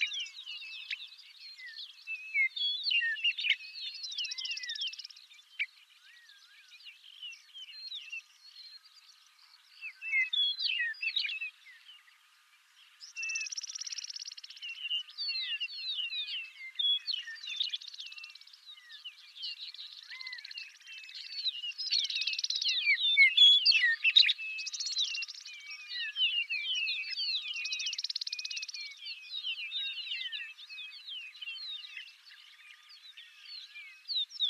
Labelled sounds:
Western Meadowlark (Sturnella neglecta)